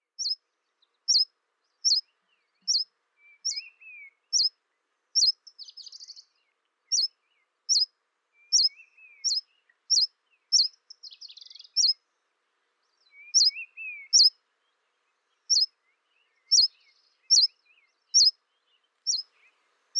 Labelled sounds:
Hume's Leaf Warbler (Phylloscopus humei)
- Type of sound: call
- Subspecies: mandellii
- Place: Laoye Shan, Datong, Qinghai, China
- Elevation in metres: 2730
- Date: 2006-06-17 10:30